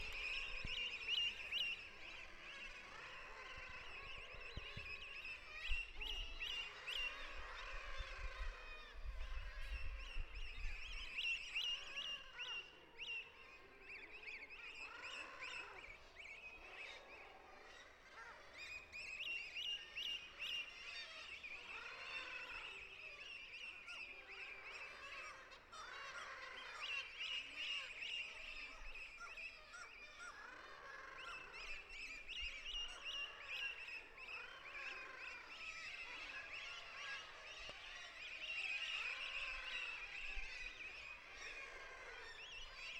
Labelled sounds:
Common Murre (Uria aalge)
- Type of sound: begging call
- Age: juvenile
- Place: Schleswig-Holstein (near Helgoland), Schleswig-Holstein, Germany
- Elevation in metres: 30
- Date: 2015-06-22 21:30